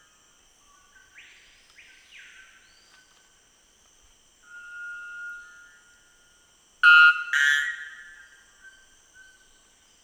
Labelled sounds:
White Bellbird (Procnias albus)
- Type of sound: song